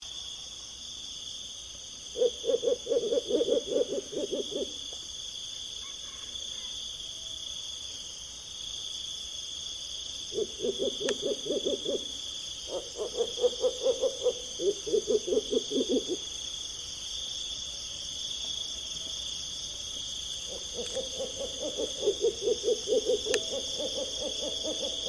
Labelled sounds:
Spotted Wood Owl (Strix seloputo)
- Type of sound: alarm call
- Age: adult
- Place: Sabak Bernam Forest, Selangor, Malaysia
- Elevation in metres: 10
- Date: 2022-06-04 06:00